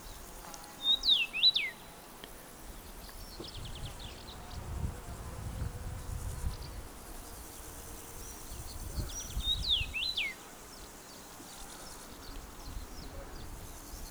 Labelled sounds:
Common Rosefinch (Carpodacus erythrinus)
- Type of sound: song
- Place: Osmangazi, Bursa, Turkey
- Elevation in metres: 1900
- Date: 2010-06-19 10:30